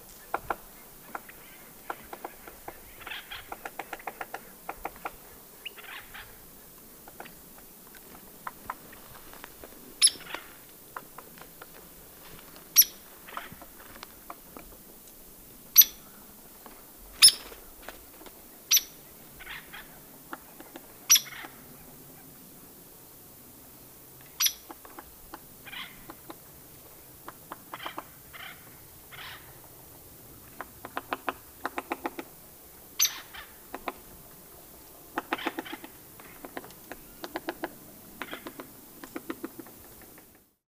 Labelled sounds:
Hairy Woodpecker (Leuconotopicus villosus)
- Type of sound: call